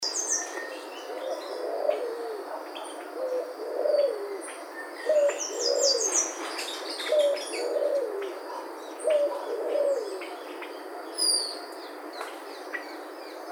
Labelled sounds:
African Collared Dove (Streptopelia roseogrisea)
- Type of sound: song
- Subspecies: risoria
- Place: La Parguera, Puerto Rico
- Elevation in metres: 5
- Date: 2009-03-31 06:20